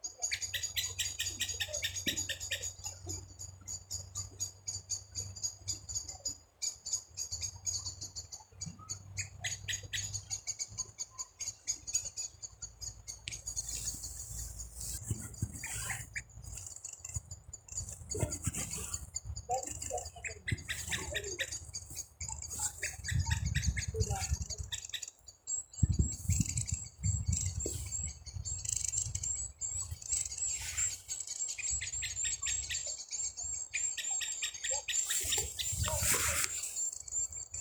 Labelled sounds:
Middle Spotted Woodpecker (Dendrocoptes medius)
- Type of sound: call